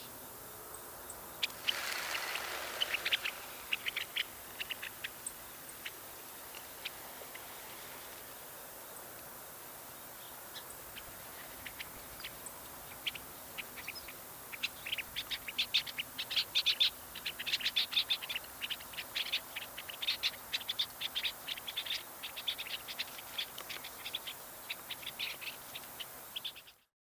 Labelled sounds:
Red-winged Blackbird (Agelaius phoeniceus)